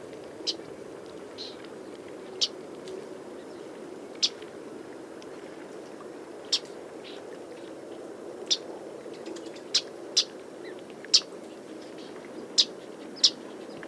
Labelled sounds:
Common Yellowthroat (Geothlypis trichas)
- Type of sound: call